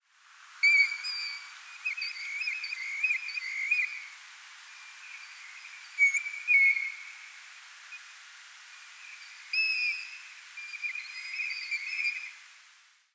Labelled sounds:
European Golden Plover (Pluvialis apricaria)
- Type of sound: song
- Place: Järpen, Åre Municipality, Jämtlands län, Sweden
- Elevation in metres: 320
- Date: 2015-05-17 07:00